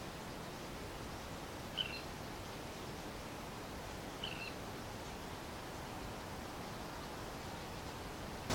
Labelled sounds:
Sandwich Tern (Thalasseus sandvicensis)
- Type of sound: nocturnal flight call
- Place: Wimborne Dorset, United Kingdom
- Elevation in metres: 20
- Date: 2021-09-25 23:00
- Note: Some noise reduction and high pass filter used